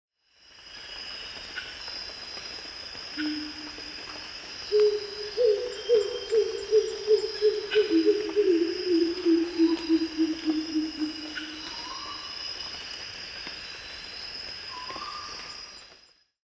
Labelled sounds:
Ivory-billed Coucal (Centropus menbeki)
- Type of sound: song
- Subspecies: menbeki
- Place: near Malagufuk, Klasow Valley, Sorong, Papua Barat, Indonesia
- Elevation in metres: 100
- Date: 2019-08-18 05:30